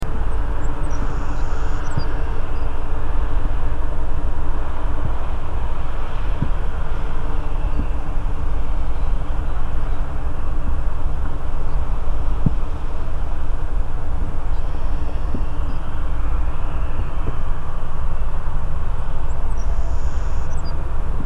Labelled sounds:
Savannah Sparrow (Passerculus sandwichensis)
- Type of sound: song
- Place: Wood Buffalo (near Fort McMurray), Division No. 16, Alberta, Canada
- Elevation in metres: 260
- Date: 2013-06-02 06:00